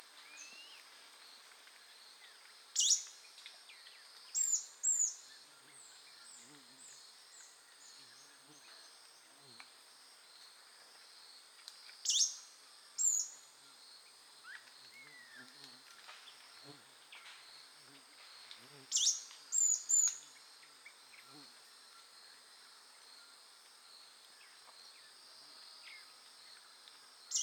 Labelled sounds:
White-eyed Stipplethroat (Epinecrophylla leucophthalma)
- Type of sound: call, song, subsong
- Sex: female, male
- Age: adult
- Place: Concessie Maderera, Nicolas Suarez, Departamento de Pando, Bolivia
- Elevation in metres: 320
- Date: 2021-10-10 17:05
- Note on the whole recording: in tall piso firme forest. I think it is also the White-eyed Stipplethroat (Epinecrophylla leucophthalma) , please confirm